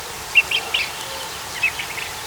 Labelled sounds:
Japanese Quail (Coturnix japonica)
- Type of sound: flight call, nocturnal flight call
- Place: Kabansky District, Buryatiya Republits, Russian Federation
- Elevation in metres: 460
- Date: 2019-06-22 05:00